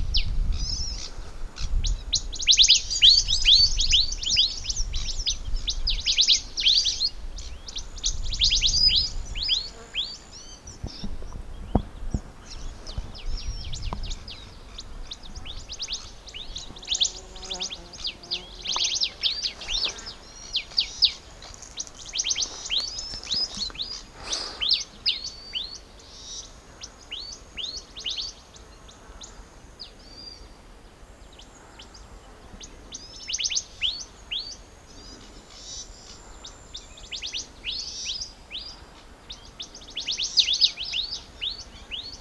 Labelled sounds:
Wailing Cisticola (Cisticola lais)
- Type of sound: call